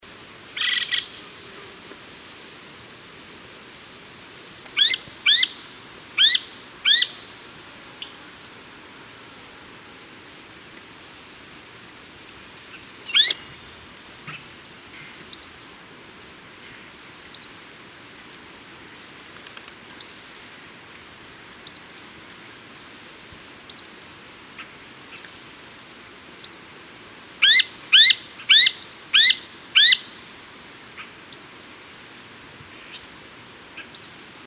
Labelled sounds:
Crimson-mantled Woodpecker (Colaptes rivolii)
- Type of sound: call types
- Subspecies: brevirostris
- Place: Loja: Papaya, s bank of Río Paquishapa 1900 call, Ecuador
- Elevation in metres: 2
- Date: 1992-11-03 17:30